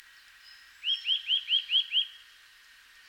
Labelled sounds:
Eurasian Nuthatch (Sitta europaea)
- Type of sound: song
- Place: Toulouse, Haute-Garonne, Occitanie, France
- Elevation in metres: 150
- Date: 2018-03-28 11:00